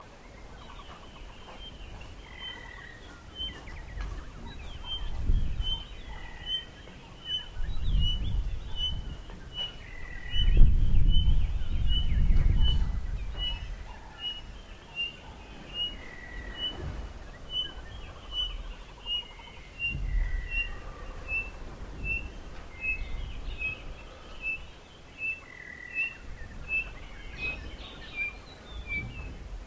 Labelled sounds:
Pririt Batis (Batis pririt)
- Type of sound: song
- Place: Otjozondjupa Region, Namibia
- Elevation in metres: 1700
- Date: 2016-10-28 06:00